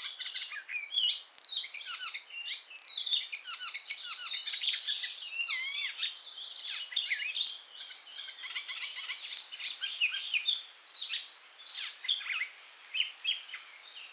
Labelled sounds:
Icterine Warbler (Hippolais icterina)